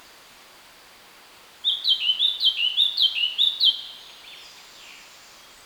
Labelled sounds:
Eurasian Blackcap (Sylvia atricapilla)
- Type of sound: song
- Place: Gemeinde Schlins (near Schlins), Feldkirch, Vorarlberg, Austria
- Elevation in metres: 550
- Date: 2021-06-20 09:00
- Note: Leiern, 1 Strophe